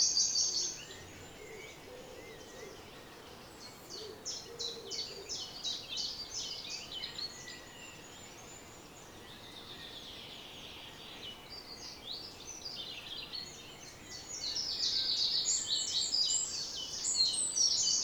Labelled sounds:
Stock Dove (Columba oenas)
- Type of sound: song